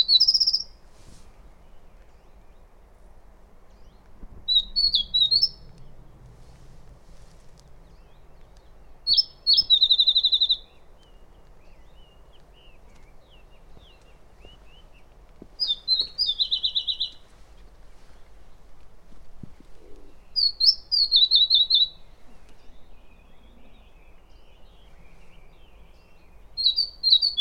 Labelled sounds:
White-spectacled Warbler (Phylloscopus intermedius)
- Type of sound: song